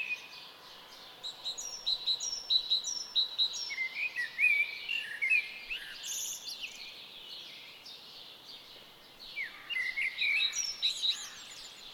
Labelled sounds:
Common Blackbird (Turdus merula)
- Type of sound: song